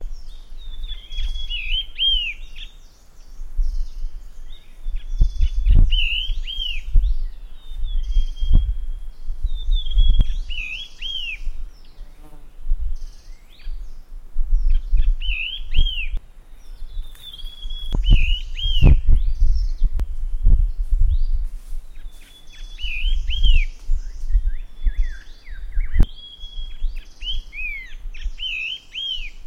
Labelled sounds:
Brown Parrotbill (Cholornis unicolor)
- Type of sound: song
- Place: Thimphu, Bhutan
- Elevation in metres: 2400
- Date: 2015-06-03 08:00
- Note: Some irritating static on the recording as I struggled with the equipment